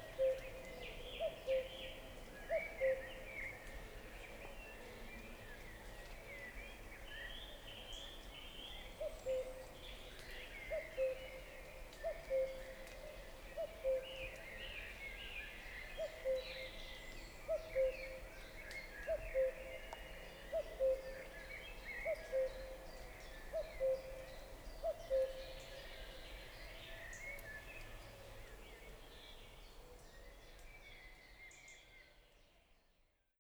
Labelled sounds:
Common Cuckoo (Cuculus canorus)
- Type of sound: song